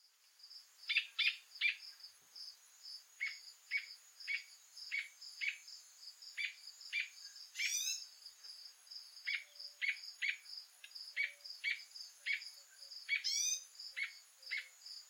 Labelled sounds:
Grey-backed Camaroptera (Camaroptera brevicaudata)
- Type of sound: alarm call, call
- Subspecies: brevicaudata
- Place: Forêt de Diembéring, Oussouye, Casamance, Senegal
- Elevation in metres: 20
- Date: 2016-10-15 10:00